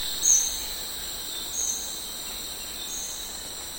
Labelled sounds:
Oriental Dwarf Kingfisher (Ceyx erithaca)
- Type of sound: call
- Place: Sepilok Forest Edge Resort, Sepilok, Sabah, Borneo, Malaysia
- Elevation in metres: 20
- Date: 2013-08-18 13:00